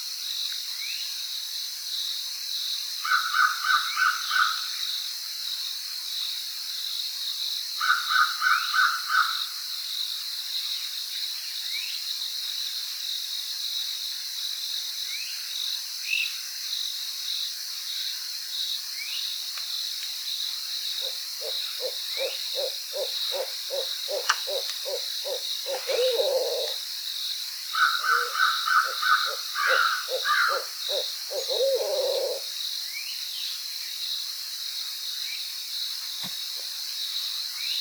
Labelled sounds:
Barred Owl (Strix varia)